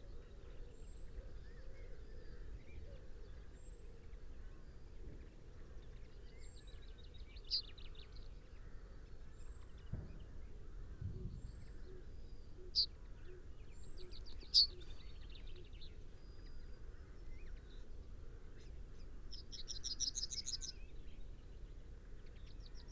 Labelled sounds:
Yellowhammer (Emberiza citrinella)
- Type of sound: song